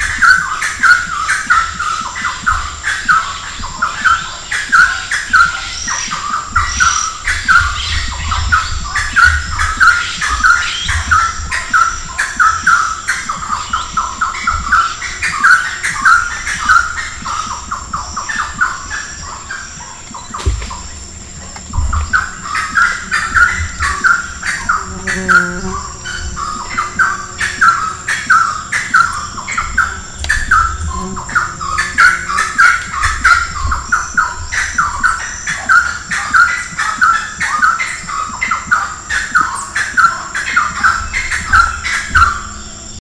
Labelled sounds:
Brown Wood Rail (Aramides wolfi)
- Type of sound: song